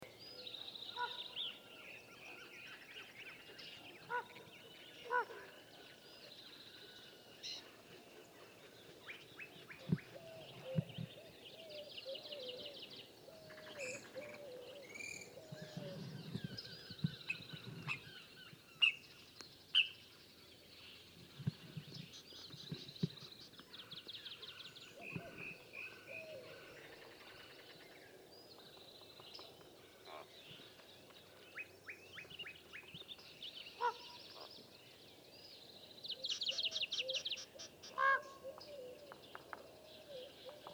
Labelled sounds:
Northern Raven (Corvus corax)
- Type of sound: call
- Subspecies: sinuatus
- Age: adult
- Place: Las Cienegas National Conservation Area (Empire Gulch), Pima County, Arizona, United States
- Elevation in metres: 1400
- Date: 2020-05-14 06:01
- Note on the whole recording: pair, initially in flight, mostly perched, one giving the deeper call; interval shortened at 2:08, the one bird calling from a perch 20 m up on a dead cottonwood